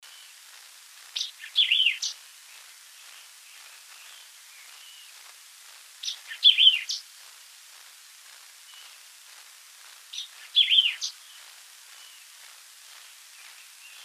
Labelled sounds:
White-eyed Vireo (Vireo griseus)
- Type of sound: song
- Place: Elsen's Hill, DuPage County, Illinois, United States
- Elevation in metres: 240
- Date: 2016-05-12 07:50
- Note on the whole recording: Unfortunately there is light static in the background